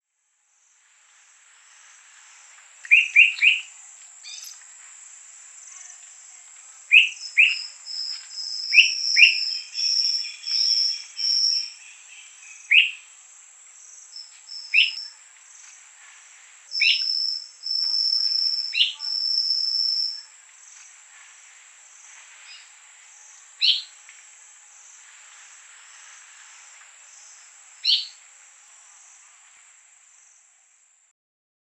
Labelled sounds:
Grey-backed Camaroptera (Camaroptera brevicaudata)
- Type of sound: song
- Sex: male
- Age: adult
- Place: Farasuto Forest, Gambia
- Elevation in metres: 10
- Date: 2018-10-21 11:56